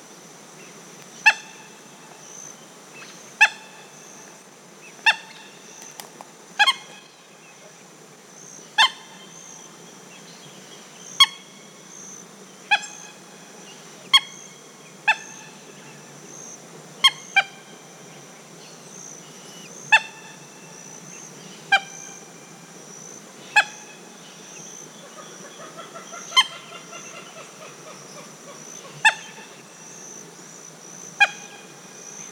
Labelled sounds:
Common Gallinule (Gallinula galeata)
- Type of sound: call